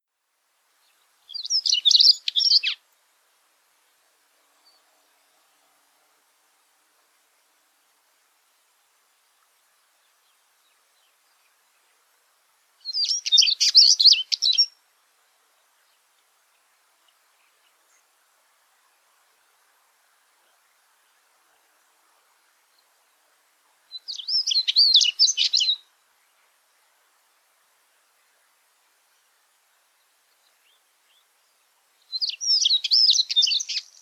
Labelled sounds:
Siberian Stonechat (Saxicola maurus)
- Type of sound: song
- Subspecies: maurus
- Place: Talasskiy Alatau mountains, South Kazakhstan province, Kazakhstan
- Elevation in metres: 1700
- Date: 2012-04-23 09:30